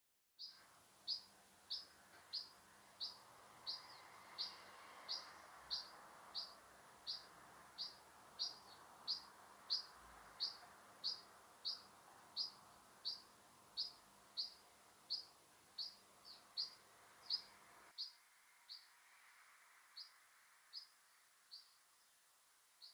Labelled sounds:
European Pied Flycatcher (Ficedula hypoleuca)
- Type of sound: call
- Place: Parque Urbano de Fanzeres (near Fânzeres), Gondomar, Porto, Portugal
- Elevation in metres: 80
- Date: 2021-09-27 09:00